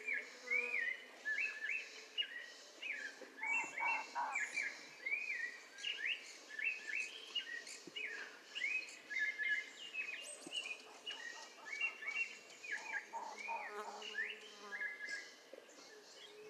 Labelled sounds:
White-throated Thrush (Turdus assimilis)
- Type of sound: song